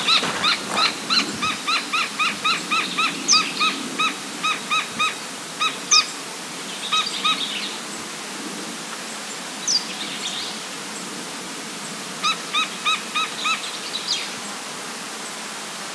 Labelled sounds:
Gila Woodpecker (Melanerpes uropygialis)
- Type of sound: call
- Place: Bill Williams River NWR, Arizona, United States
- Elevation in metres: 140
- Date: 2014-04-12 08:50
- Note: Cottonwood/willow area with tamarisk understory. Caught the bird mid calling. High pass filter ran and amplified